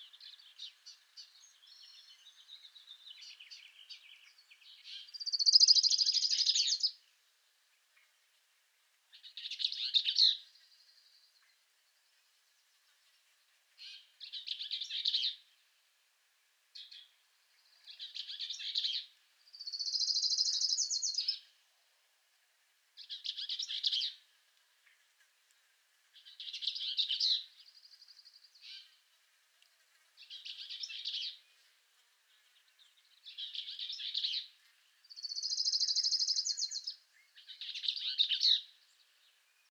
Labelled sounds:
Lucy's Warbler (Leiothlypis luciae)
- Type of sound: song